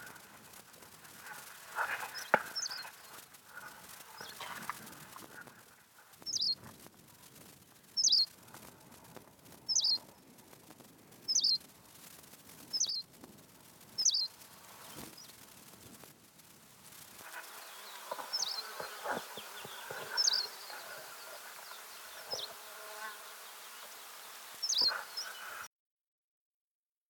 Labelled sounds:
Berthelot's Pipit (Anthus berthelotii)